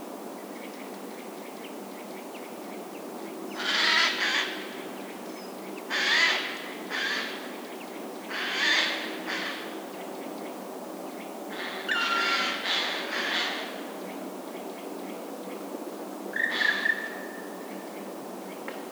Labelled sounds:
Eurasian Jay (Garrulus glandarius)
- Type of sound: alarm call